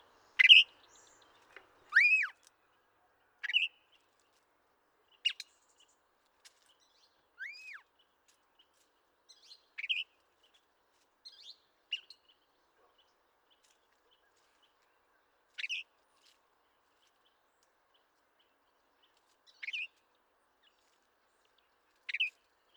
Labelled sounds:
Blue Mockingbird (Melanotis caerulescens)
- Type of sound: call, imitation
- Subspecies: caerulescens
- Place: San agustin Etla, Pequeña colina, Mexico
- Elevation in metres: 1700
- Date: 2021-01-04 08:00